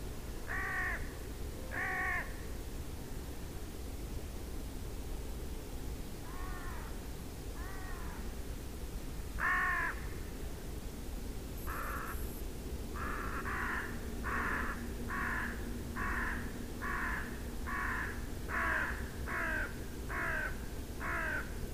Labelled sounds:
Carrion Crow (Corvus corone)
- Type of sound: call
- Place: Linden, Cuijk, Noord-Brabant, Netherlands
- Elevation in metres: 10
- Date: 2021-04-30 05:00